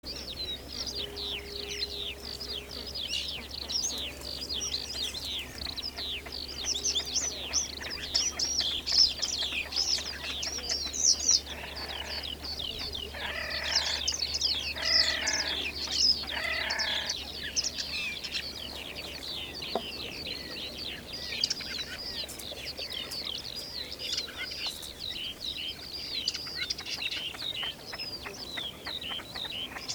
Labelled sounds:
Paddyfield Warbler (Acrocephalus agricola)
- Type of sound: song
- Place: Abzelilovskiy rayon, Respublika Bashkortostan, Russian Federation
- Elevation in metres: 400
- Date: 2016-05-06 07:30